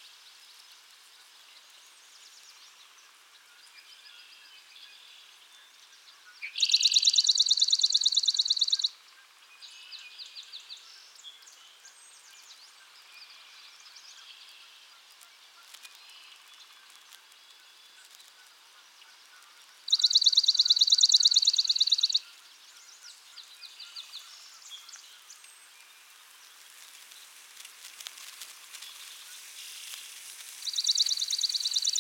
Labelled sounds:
Swamp Sparrow (Melospiza georgiana)
- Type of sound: song